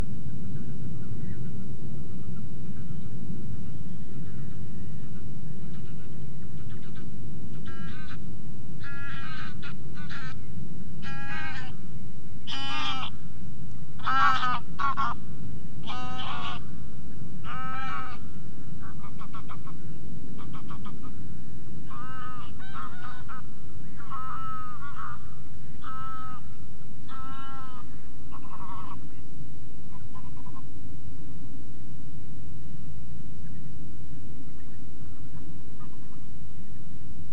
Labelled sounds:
Greylag Goose (Anser anser)
- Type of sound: nocturnal flight call
- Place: Ladys Island Chruch (near Our lady's Island), Wexford, County Wexford, Ireland
- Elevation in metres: 10
- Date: 2022-04-09 00:00